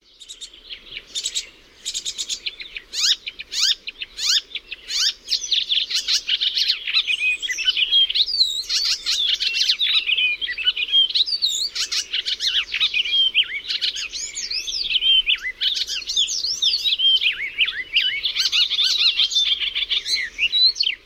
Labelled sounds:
Icterine Warbler (Hippolais icterina)
- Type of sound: song
- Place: Gmina Białowieża (near Budy), hajnowski, podlaskie, Poland
- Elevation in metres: 160
- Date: 2011-05-22 07:00